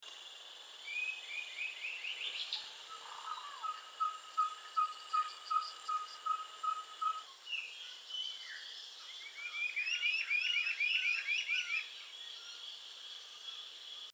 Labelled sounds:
Red-billed Scythebill (Campylorhamphus trochilirostris)
- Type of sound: call
- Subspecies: devius
- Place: Laney Rickman Nature Reserve, Beni Department, Bolivia
- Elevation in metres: 150
- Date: 2021-11-09 08:30
- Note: not seen; different from the one recorded earlier; interval shortened at 0:07 for one more vocalization at 0912 hours, possibly the same bird; I think the first vocalization is seven notes immediately followed by two hard notes from something else